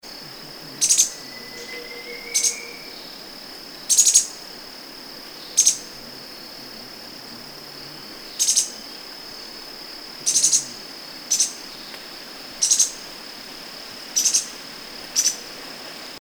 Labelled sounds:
Sharp-tailed Streamcreeper (Lochmias nematura)
- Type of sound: canto
- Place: Trilha dos Tucanos, Tapirai, São Paulo, Brazil
- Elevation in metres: 730
- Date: 2016-05-15 16:45